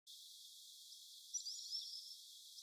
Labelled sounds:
Common Sandpiper (Actitis hypoleucos)
- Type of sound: call
- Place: corredor del guadaíra, sevilla, andalucía, Spain
- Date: 2015-10-04
- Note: Este lugar consiste en un ecosistema de cerrados de ganado, naves agrarias, barbechos, cultivos y algunos restos de bosque todo ello cruzado por un río. La vegetación dominante es el taray